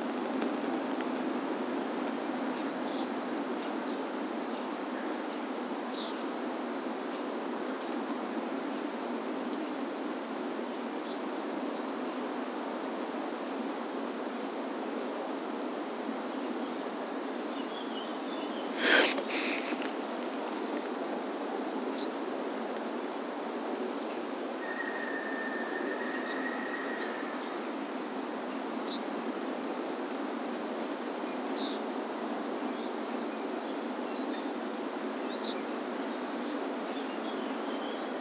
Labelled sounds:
Yellowhammer (Emberiza citrinella)